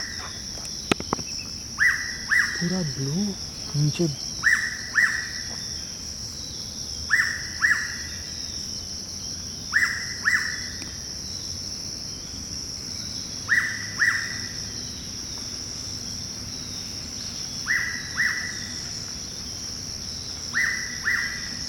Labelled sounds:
Hooded Pitta (Pitta sordida)
- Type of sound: call
- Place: Asarori, Dehradun, Uttarakhand, India
- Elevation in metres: 700
- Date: 2017-06-17 07:30